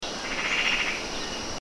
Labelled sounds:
Solomons Cuckooshrike (Edolisoma holopolium)
- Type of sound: song
- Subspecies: pygmaeum
- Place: Isabel Island - 500m sw of Tiratonga village, Solomon Islands
- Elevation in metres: 550
- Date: 2015-09-25 17:42
- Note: Probably the same bird as XC290177, but not seen calling and possibly not this bird or even not this species